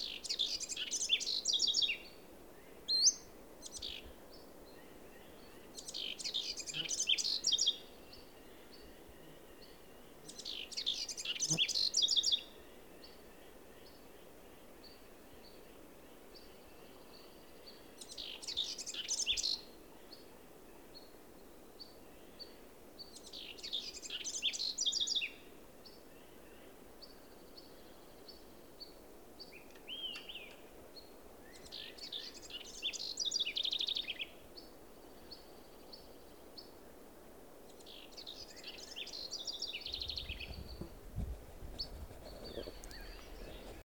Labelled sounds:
House Wren (Troglodytes aedon)
- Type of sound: song